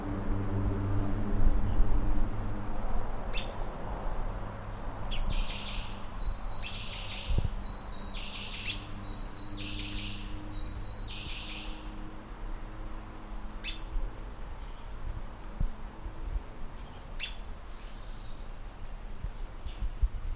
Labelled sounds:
Uniform Treehunter (Thripadectes ignobilis)
- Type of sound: song
- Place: Buenaventura Reserve, El Oro, Ecuador
- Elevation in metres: 1100
- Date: 2012-07-29 12:30